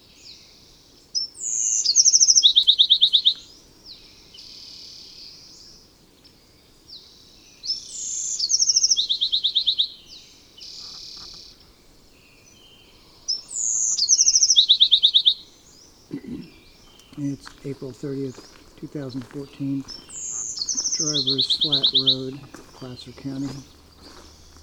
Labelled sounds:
Bewick's Wren (Thryomanes bewickii)
- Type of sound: song